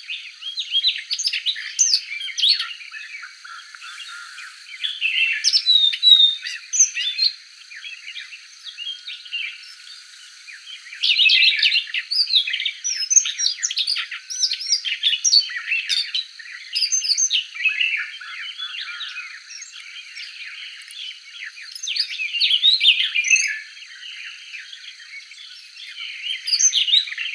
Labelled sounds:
Siberian Rubythroat (Calliope calliope)
- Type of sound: song